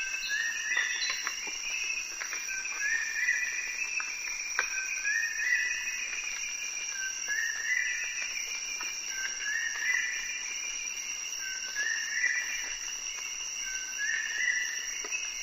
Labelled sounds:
Dusky Long-tailed Cuckoo (Cercococcyx mechowi)
- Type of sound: song